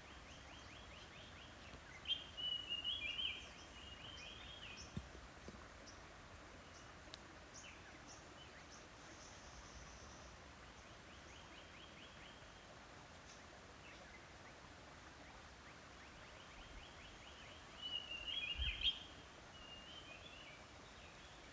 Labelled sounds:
Dusky Fulvetta (Schoeniparus brunneus)
- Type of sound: song